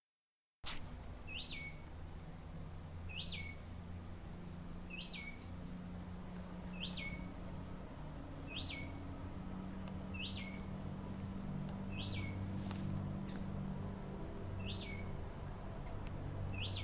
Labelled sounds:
Grey-breasted Wood Wren (Henicorhina leucophrys)
- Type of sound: song
- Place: Caldas, Antioquia, Colombia
- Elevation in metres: 1900
- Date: 2013-11-19 10:38